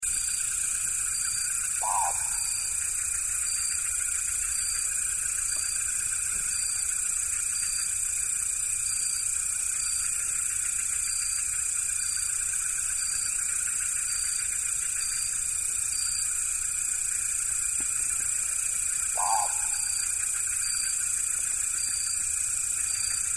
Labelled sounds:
Moluccan Scops Owl (Otus magicus)
- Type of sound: call
- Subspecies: leucospilus
- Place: Foli, Halmahera, Indonesia
- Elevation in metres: 150
- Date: 2011-08-21 19:05